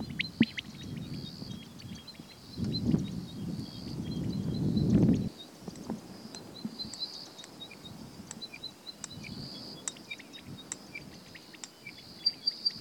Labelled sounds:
Common Quail (Coturnix coturnix)